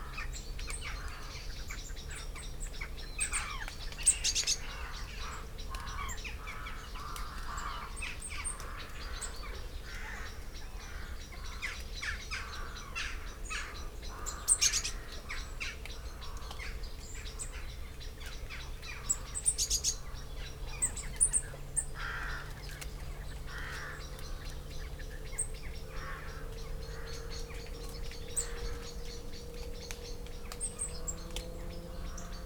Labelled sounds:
Western Jackdaw (Coloeus monedula)